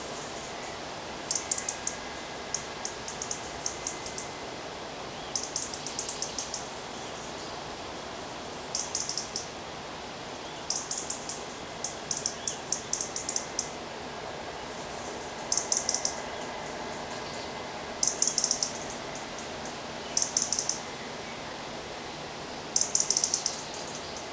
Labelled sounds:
European Robin (Erithacus rubecula)
- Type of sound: call
- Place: Vila Nova de Cacela (near Tavira), Vila Real de Santo António, Faro, Portugal
- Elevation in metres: 0
- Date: 2019-02-04 18:18